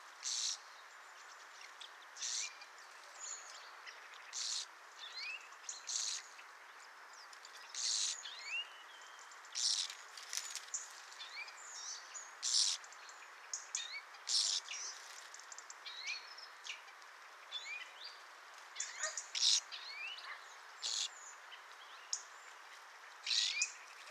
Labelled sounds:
European Greenfinch (Chloris chloris)
- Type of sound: aberrant, call, subsong
- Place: Herblay, Val-d'Oise, Île-de-France, France
- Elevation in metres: 20
- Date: 2021-12-19 09:00